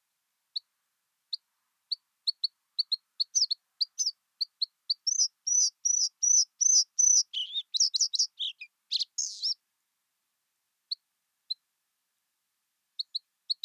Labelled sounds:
Bluethroat (Luscinia svecica)
- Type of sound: song